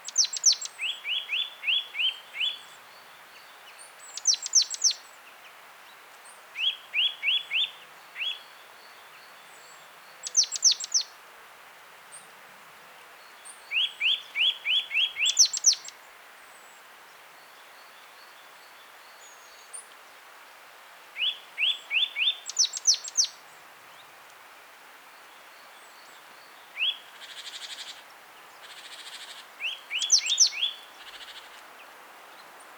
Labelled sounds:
Great Tit (Parus major)
- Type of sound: alarm call